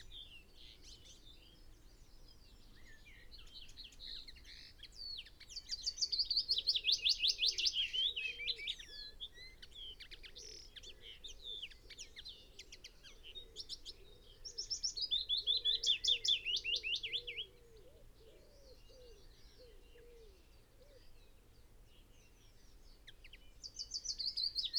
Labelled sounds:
Willow Warbler (Phylloscopus trochilus)
- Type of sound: song